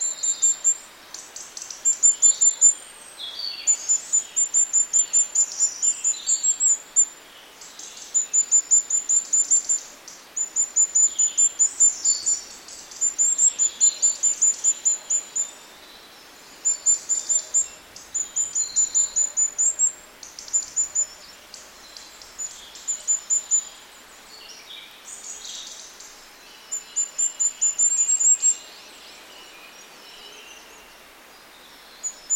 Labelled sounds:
Common Firecrest (Regulus ignicapilla)
- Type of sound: call